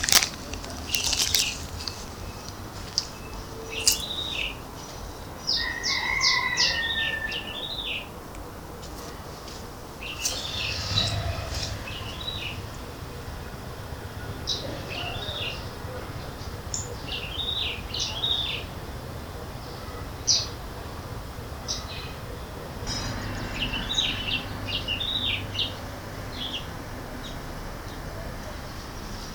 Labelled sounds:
Senegal Eremomela (Eremomela pusilla)
- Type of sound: call
- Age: adult
- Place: Gwarinpa Estate, Abuja, Federal Capital Territory, Nigeria
- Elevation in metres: 460
- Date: 2020-12-10 17:00